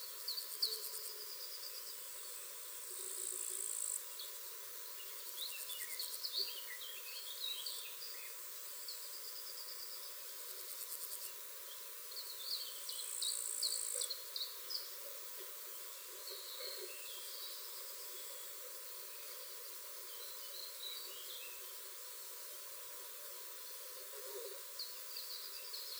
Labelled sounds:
Common Chiffchaff (Phylloscopus collybita)
- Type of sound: song